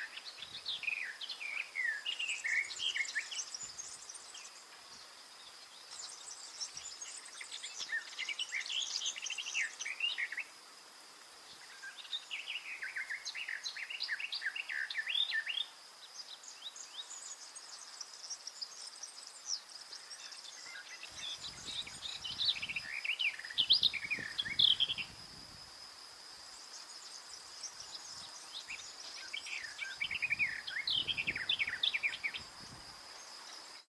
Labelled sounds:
Garden Warbler (Sylvia borin)
- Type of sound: song